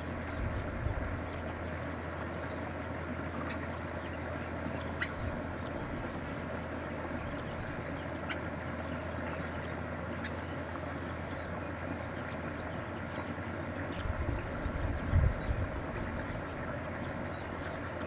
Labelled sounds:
White-breasted Waterhen (Amaurornis phoenicurus)
- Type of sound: call